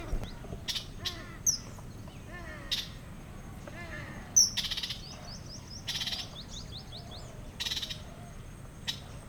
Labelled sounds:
Clamorous Reed Warbler (Acrocephalus stentoreus)
- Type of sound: call
- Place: Ezhome wetlands, India
- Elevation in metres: 0
- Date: 2023-01-28 09:00
- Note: From the reeds